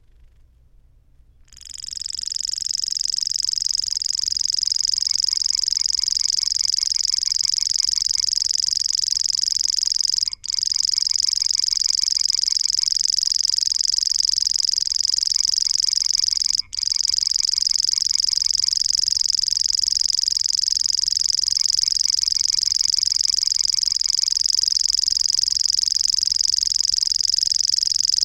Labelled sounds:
Common Grasshopper Warbler (Locustella naevia)
- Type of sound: song